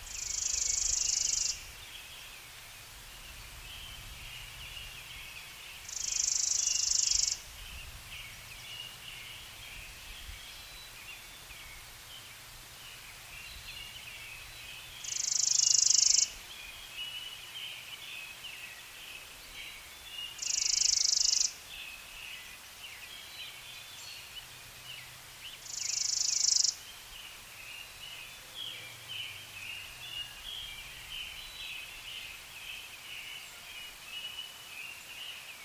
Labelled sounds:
Chipping Sparrow (Spizella passerina)